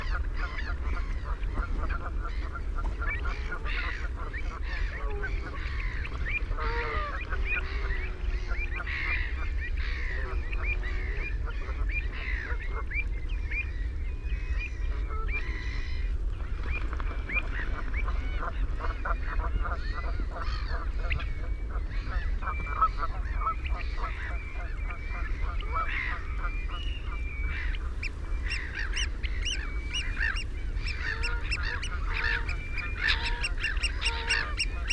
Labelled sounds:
Black-headed Gull (Chroicocephalus ridibundus)
- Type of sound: call
- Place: Suffolk Coastal District, Suffolk, England, United Kingdom
- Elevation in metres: 0
- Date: 2005-04-25 18:00